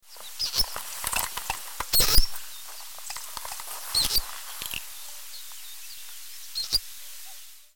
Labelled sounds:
Daurian Partridge (Perdix dauurica)
- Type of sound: flight call
- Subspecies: dauurica
- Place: Dzhidinskiy rayon, Buryatiya Republits, Russian Federation
- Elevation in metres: 700
- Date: 2008-05-31 11:30